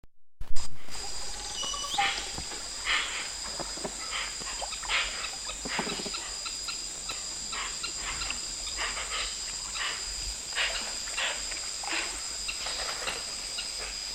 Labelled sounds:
Hoatzin (Opisthocomus hoazin)
- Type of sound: call
- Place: Yarina Lodge, Rio Napo, Orellana, Ecuador
- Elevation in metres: 320
- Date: 2017-01-17 15:30
- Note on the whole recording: Small group birds in low vegetation beside Wamayacu River. Recording unmodified